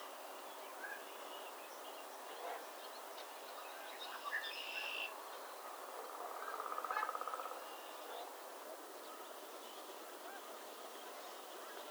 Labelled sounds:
Red-winged Blackbird (Agelaius phoeniceus)